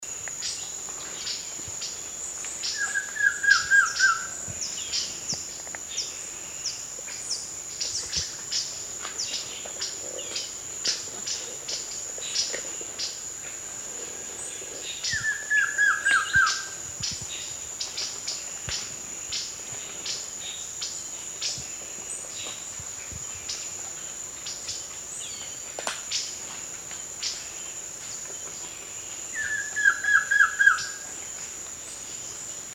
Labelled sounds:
Collared Trogon (Trogon collaris)
- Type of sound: song
- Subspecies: virginalis
- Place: Esmeraldas: Canandé ridge trail, Ecuador
- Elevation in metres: 560
- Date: 2004-10-28 11:25